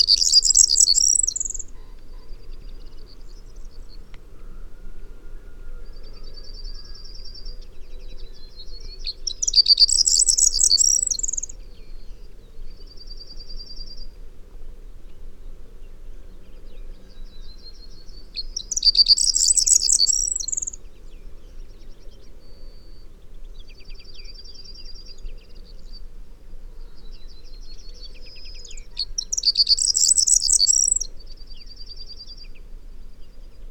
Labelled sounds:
Corn Bunting (Emberiza calandra)
- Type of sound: song